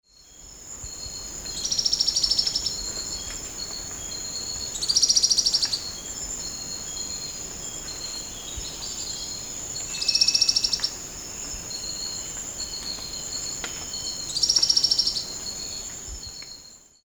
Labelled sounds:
Blue-crowned Manakin (Lepidothrix coronata)
- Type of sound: alarm call
- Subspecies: minuscula
- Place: Esmeraldas: Playa de Oro, village and vicinity, Río Santiago, Ecuador
- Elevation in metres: 130
- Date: 1997-04-26